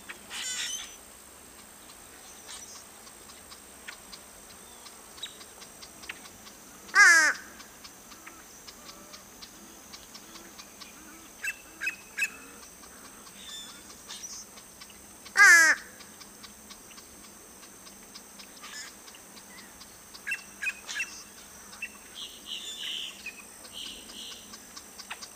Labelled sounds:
Fish Crow (Corvus ossifragus)
- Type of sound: call